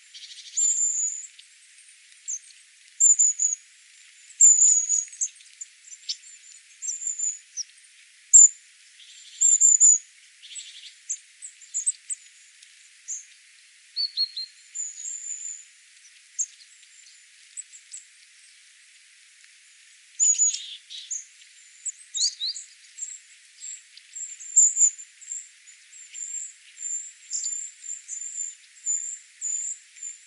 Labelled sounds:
Long-tailed Tit (Aegithalos caudatus)
- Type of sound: call